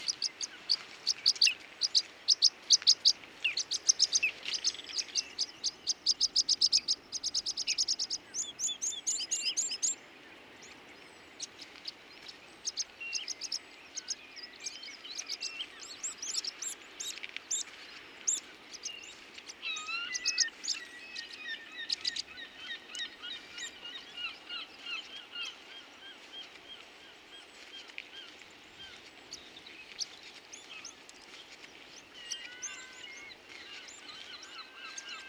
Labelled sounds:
European Rock Pipit (Anthus petrosus)
- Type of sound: song
- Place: Arrondissement de Quimper (near Île-de-Sein), Finistère, Bretagne, France
- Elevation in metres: 10
- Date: 2023-10-02 09:30